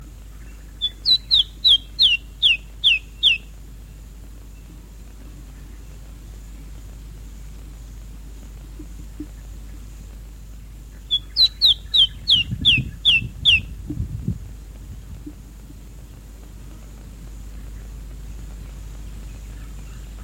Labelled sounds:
Splendid Sunbird (Cinnyris coccinigastrus)
- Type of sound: song
- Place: Lower Hill, University of Ghana, Legon, Ghana
- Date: 1974-10-27